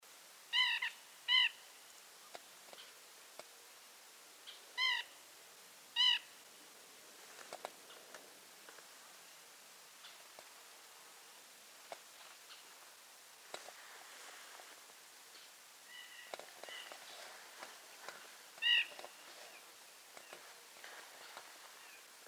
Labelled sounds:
White-breasted Nuthatch (Sitta carolinensis)
- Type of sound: call
- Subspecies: aculeata
- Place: Arrastre Creek at 3N03, San Bernardino Mountains, San Bernardino, California, United States
- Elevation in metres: 1700
- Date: 2000-07-09 07:40